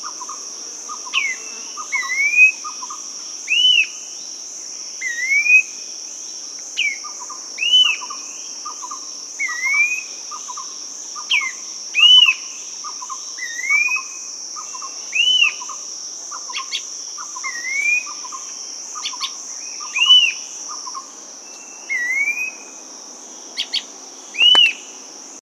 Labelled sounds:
Streaked Wren-Babbler (Gypsophila brevicaudata)
- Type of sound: song